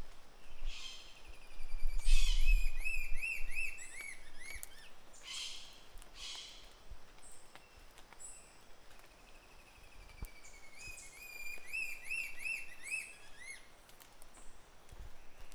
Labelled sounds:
Brown-billed Scythebill (Campylorhamphus pusillus)
- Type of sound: song
- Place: Cascada Tatalá, Pichincha, Ecuador
- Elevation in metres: 800
- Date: 2020-12-27 07:30
- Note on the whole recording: One vocal individual in a mature very humid forest border in active response to playback